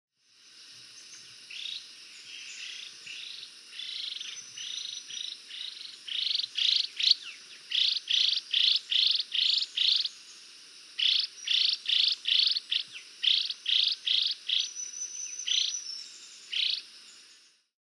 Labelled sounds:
Long-tailed Sibia (Heterophasia picaoides)
- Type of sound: call
- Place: Old road area. Fraser's Hill (Bukit Fraser), Pahang, Malaysia
- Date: 2014-05-26 17:00